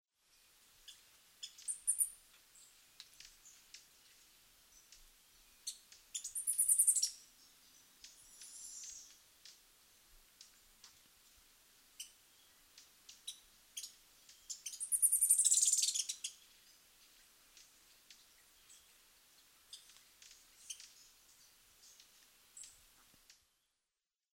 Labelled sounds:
Common Bush Tanager (Chlorospingus flavopectus)
- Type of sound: call
- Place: Bosque del Tolomuco, Pérez Zeledón, San José Province, Costa Rica
- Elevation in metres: 1850
- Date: 2016-07-17 07:10
- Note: Habitat: regenerating secondary woodland near a clearing